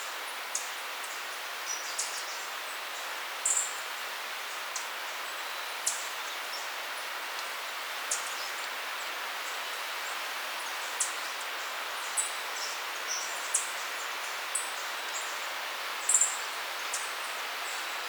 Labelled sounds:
Multicolored Tanager (Chlorochrysa nitidissima)
- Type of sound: song